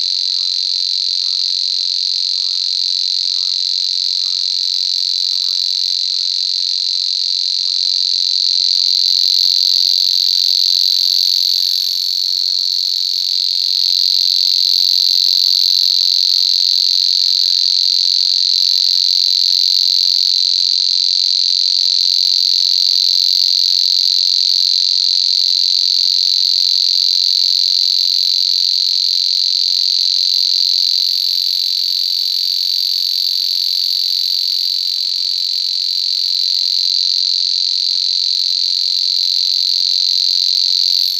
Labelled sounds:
Savi's Warbler (Locustella luscinioides)